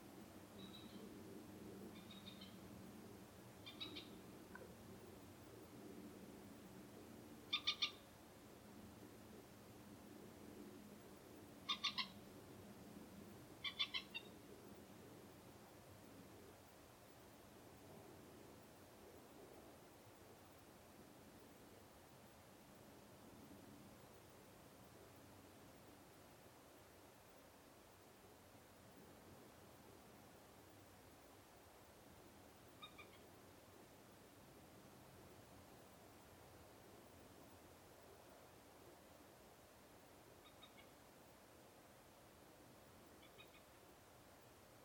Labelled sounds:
Common Moorhen (Gallinula chloropus)
- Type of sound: flight call, nocturnal flight call
- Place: Zwijndrecht, Prinsessenpark (default), Zuid-Holland, Netherlands
- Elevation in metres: 0
- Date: 2019-09-10 02:30